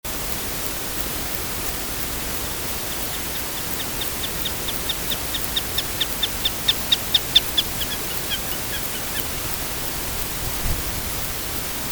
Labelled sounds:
Common Snipe (Gallinago gallinago)
- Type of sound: call
- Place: Skaw, Whalsay, Shetland, Scotland, United Kingdom
- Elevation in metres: 30
- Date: 2021-06-03 00:09